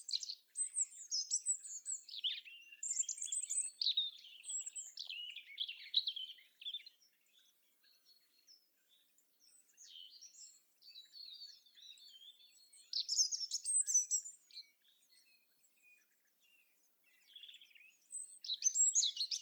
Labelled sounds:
European Robin (Erithacus rubecula)
- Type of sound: song